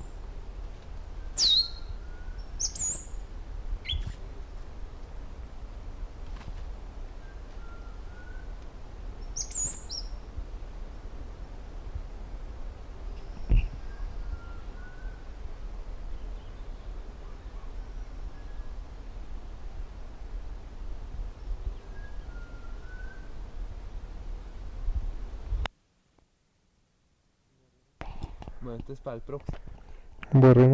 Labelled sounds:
Grey-browed Brushfinch (Arremon assimilis)